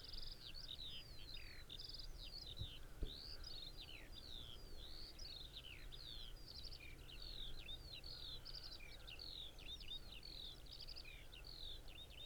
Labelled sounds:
Eurasian Skylark (Alauda arvensis)
- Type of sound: song